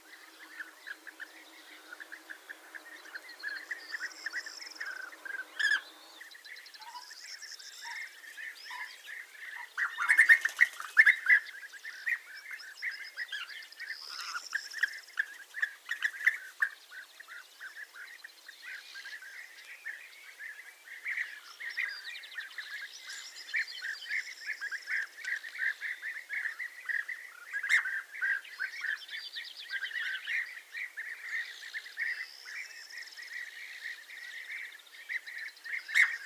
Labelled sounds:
European Bee-eater (Merops apiaster)